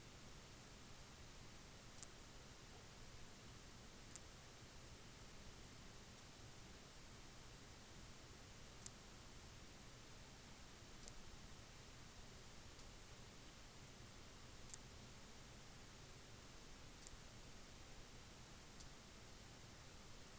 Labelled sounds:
Speckled Bush-cricket (Leptophyes punctatissima)